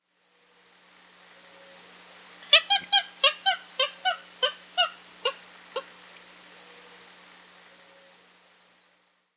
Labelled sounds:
Purple Gallinule (Porphyrio martinica)
- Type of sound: song
- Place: Caño Orosi, Finca Candalayes, Vereda Candalayes, Trinidad, Casanare, Colombia
- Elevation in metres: 180
- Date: 2012-07-21 08:00
- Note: Sabana, bajo.Reference: OHMJPLB000